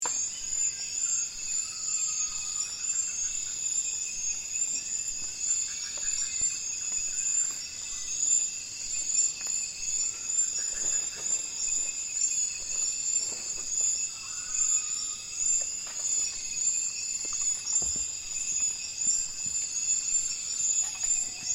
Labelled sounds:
Yellow-throated Nicator (Nicator vireo)
- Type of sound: song
- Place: Lobeke National park, Gran Savanna camp, Cameroon
- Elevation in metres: 400
- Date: 2019-03-14 15:30
- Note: Same male as XC492831, but three minutes later